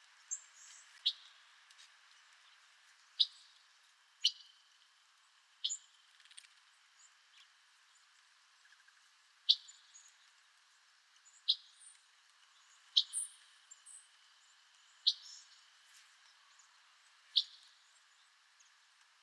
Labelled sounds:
Dickcissel (Spiza americana)
- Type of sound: call